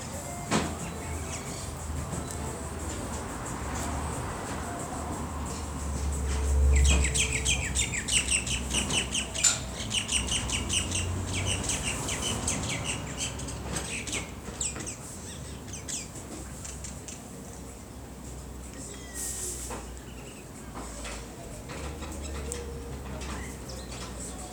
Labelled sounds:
Common Myna (Acridotheres tristis)